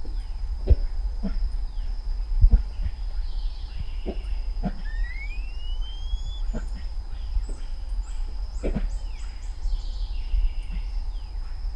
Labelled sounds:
Black-fronted Piping Guan (Pipile jacutinga)
- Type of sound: call